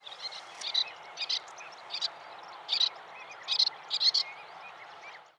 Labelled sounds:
Little Tern (Sternula albifrons)
- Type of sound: flight call
- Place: Äspet, Kristianstad Municipality, Skåne län, Sweden
- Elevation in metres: 0
- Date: 2019-05-29 06:00